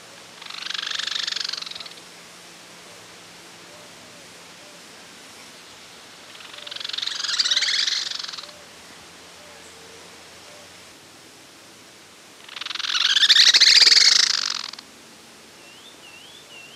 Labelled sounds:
Yellow-chinned Spinetail (Certhiaxis cinnamomeus)